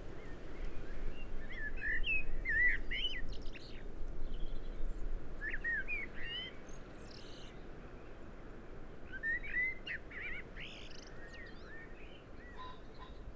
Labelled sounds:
Common Blackbird (Turdus merula)
- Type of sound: song